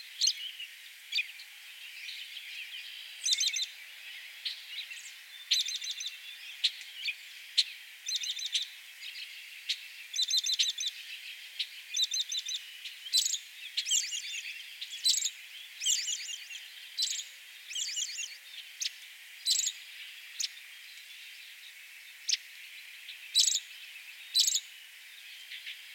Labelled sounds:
American Robin (Turdus migratorius)
- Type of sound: song